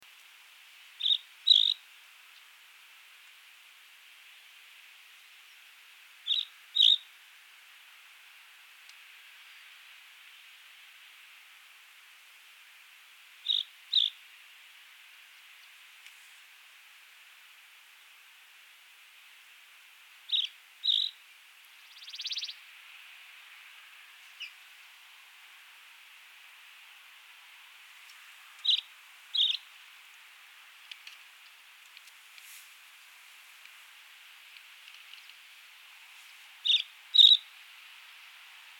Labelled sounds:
Familiar Chat (Oenanthe familiaris)
- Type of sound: call
- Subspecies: familiaris
- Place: The Trail House (near Betty's Bay), Overberg District Municipality, Western Cape, South Africa
- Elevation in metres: 40
- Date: 2019-11-19 12:10